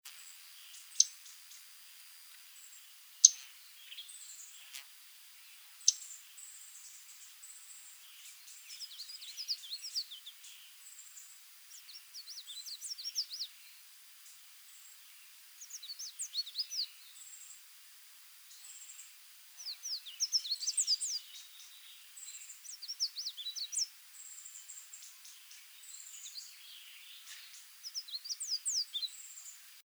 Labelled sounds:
Red-faced Warbler (Cardellina rubrifrons)
- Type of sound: call, song
- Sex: male
- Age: adult
- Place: Heliograph Peak, Pinaleno Mtns, Graham County, Arizona, United States
- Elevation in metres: 2700
- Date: 2013-06-28 10:45
- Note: three good calls at the start, very faint (D) songs afterward